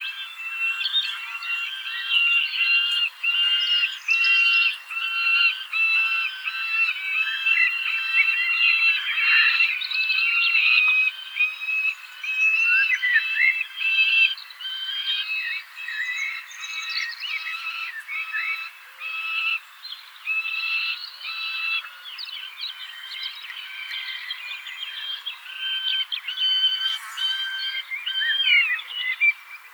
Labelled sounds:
Peregrine Falcon (Falco peregrinus)
- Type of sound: call
- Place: Roccalbegna, Grosseto, Tuscany, Italy
- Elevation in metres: 550
- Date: 2013-06-19 18:30
- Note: Three birds call near the nest site